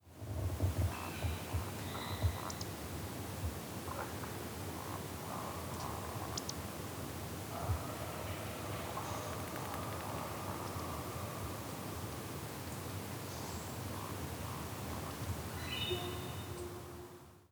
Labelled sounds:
Eurasian Woodcock (Scolopax rusticola)
- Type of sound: song
- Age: adult
- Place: Naturpark Stromberg-Heuchelberg, Baden-Württemberg, Germany
- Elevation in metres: 300
- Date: 2020-05-09 21:33
- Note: High-pass filter 75 Hz 48 dB, Volume +10 dB